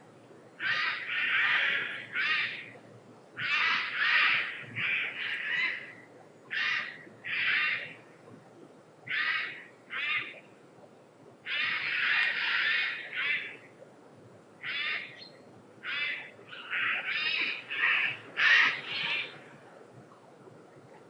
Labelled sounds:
Eurasian Jay (Garrulus glandarius)
- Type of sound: alarm call